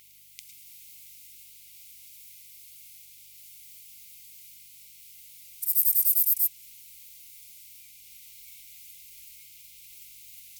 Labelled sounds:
Catalan Saddle Bush-cricket (Sorapagus catalaunicus)
- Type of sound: calling song
- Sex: male
- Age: adult
- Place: Lerida, Greixa 15 km suedl. Puigcerda, Spain
- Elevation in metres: 15
- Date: 1979-09-10 12:00
- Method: studio recording
- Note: Filename: urca7906.wav; tape no.: U14r